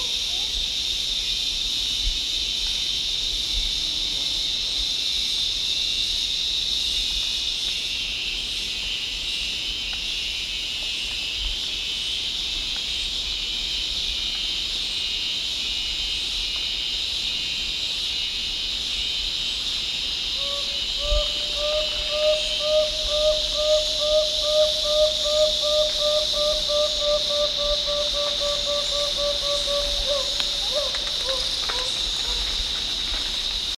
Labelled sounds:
Striated Antthrush (Chamaeza nobilis)
- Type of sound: song